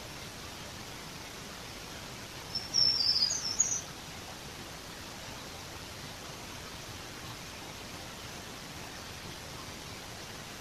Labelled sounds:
Short-toed Treecreeper (Certhia brachydactyla)
- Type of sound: song